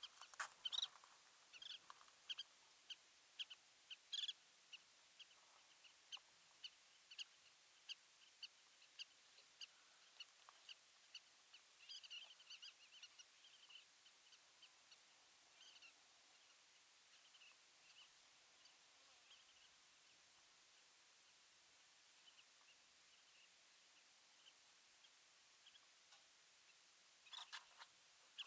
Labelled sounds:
Collared Pratincole (Glareola pratincola)